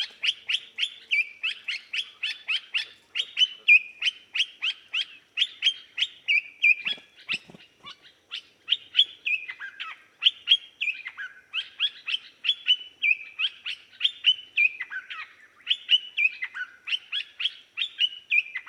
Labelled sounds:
Dark-capped Bulbul (Pycnonotus tricolor)
- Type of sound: call